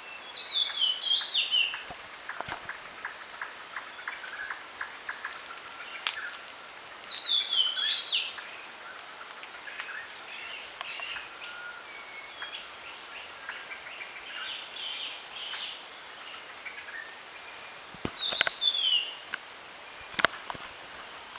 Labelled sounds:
Tessmann's Flycatcher (Muscicapa tessmanni)
- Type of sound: song